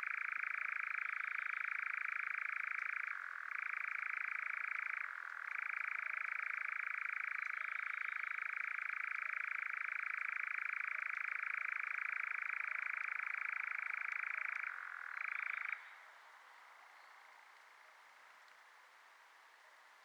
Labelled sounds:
European Nightjar (Caprimulgus europaeus)
- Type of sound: song